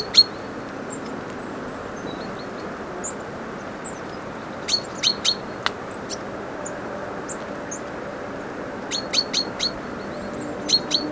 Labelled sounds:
Great Tit (Parus major)
- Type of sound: call